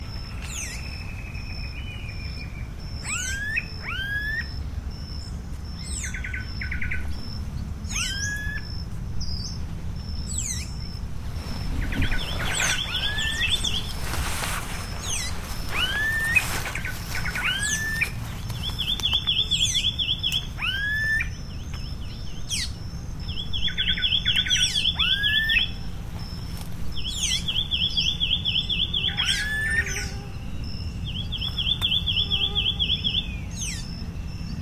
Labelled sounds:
Smooth-billed Ani (Crotophaga ani)
- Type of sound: call
- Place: Bacia 69, Santarem, PA, Brazil
- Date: 2011-01-11 09:14
- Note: Small-holder agriculture